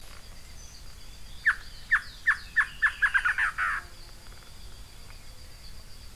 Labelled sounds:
Silvery-cheeked Antshrike (Sakesphorus cristatus)
- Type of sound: song
- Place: Boa Nova dry area, Bahia, Brazil
- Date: 2004-02-04 08:30
- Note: ID certainty 100%. (Archiv. tape 306 side B track 40 seq. A)